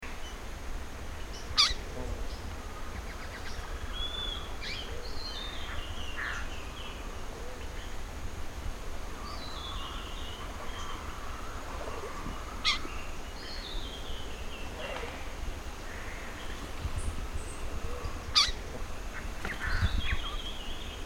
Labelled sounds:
Yellow-billed Cardinal (Paroaria capitata)
- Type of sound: call
- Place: Nossa Senhora do Livramento, Mato Grosso, Brazil
- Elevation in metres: 130
- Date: 2014-03-29 08:30